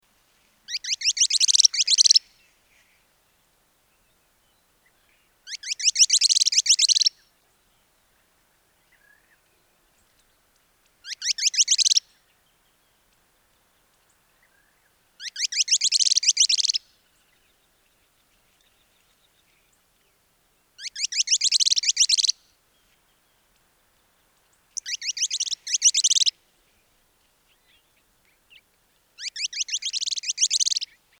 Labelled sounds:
Sharp-billed Canastero (Asthenes pyrrholeuca)
- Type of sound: song
- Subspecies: sordida
- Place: Embalse El Yeso, Chile
- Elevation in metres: 2700
- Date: 2012-11-06 07:45
- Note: song from one of a pair in a small bush along a steep rocky slope above treeline